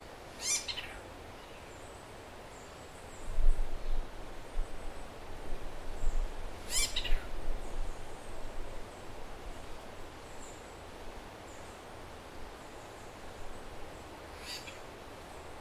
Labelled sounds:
Squirrel Cuckoo (Piaya cayana)
- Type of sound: call
- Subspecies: macroura
- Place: Mulher de Pedra, Teresópolis, Rio de Janeiro, Brazil
- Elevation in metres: 1200
- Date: 2017-07-09 11:00